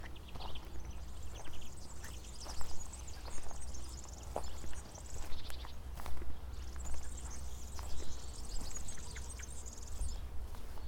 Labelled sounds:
European Serin (Serinus serinus)
- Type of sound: song
- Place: Alt Camp (near El Pla de Santa Maria), Tarragona, Catalunya, Spain
- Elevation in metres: 320
- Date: 2021-04-01 10:30